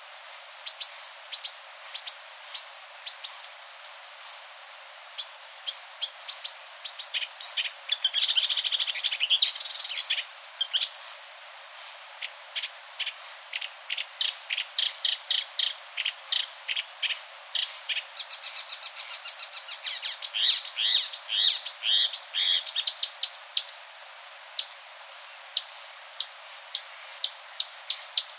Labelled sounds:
Marsh Warbler (Acrocephalus palustris)